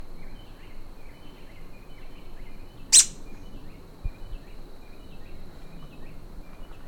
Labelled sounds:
Chestnut-crowned Gnateater (Conopophaga castaneiceps)
- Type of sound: call
- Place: Huicungo, Mariscal Cáceres Province, San Martin, Peru
- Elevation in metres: 2200
- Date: 2022-07-14 17:30